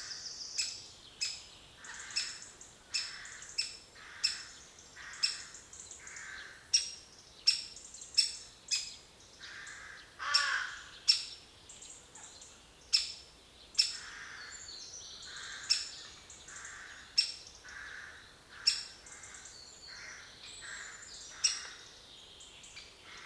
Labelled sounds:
Great Spotted Woodpecker (Dendrocopos major)